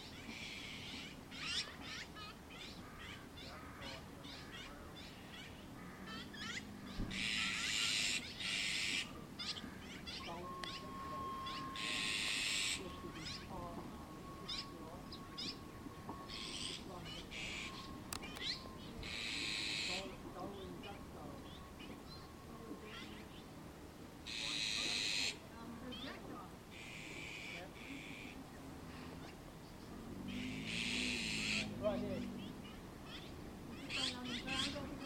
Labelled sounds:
Azure-winged Magpie (Cyanopica cyanus)